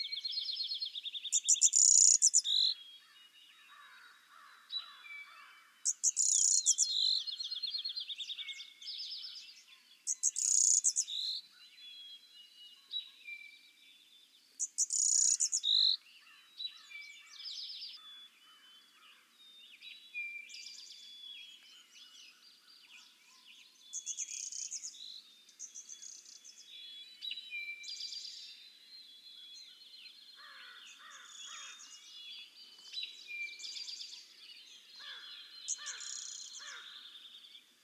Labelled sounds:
Blue-winged Warbler (Vermivora cyanoptera)
- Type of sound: song